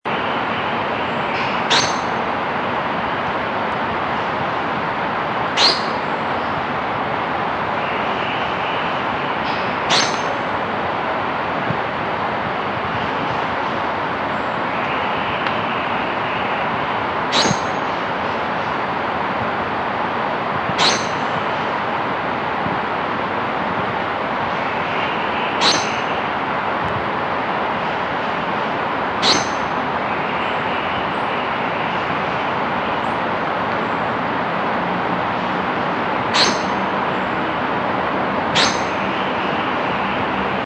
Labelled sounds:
Black-cheeked Gnateater (Conopophaga melanops)
- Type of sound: call
- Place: Tijuca National Park - RJ, Brazil
- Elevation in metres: 650
- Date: 2005-06-18 08:15